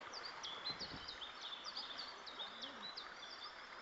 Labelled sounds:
Common Chiffchaff (Phylloscopus collybita)
- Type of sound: song
- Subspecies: fulvescens
- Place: Gornomariyskiy rayon, Mari El Republic, Russian Federation
- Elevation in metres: 90
- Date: 2013-04-30 07:00